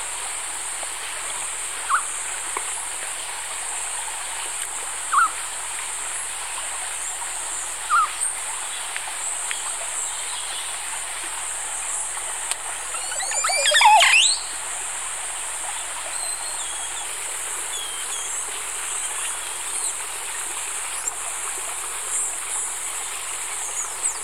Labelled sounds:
Montezuma Oropendola (Psarocolius montezuma)
- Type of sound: call